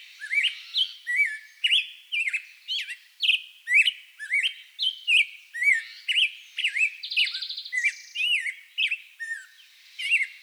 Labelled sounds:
Black-headed Grosbeak (Pheucticus melanocephalus)
- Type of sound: dawn song